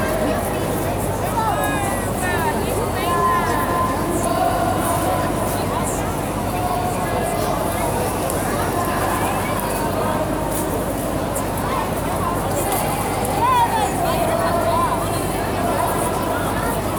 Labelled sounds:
Silver Gull (Chroicocephalus novaehollandiae)
- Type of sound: call